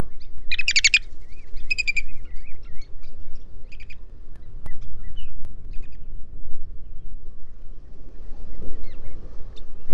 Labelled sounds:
Ruddy Turnstone (Arenaria interpres)
- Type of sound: flight call
- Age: adult
- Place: Carne, County Wexford, Ireland
- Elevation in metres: 0
- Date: 2022-08-06 15:30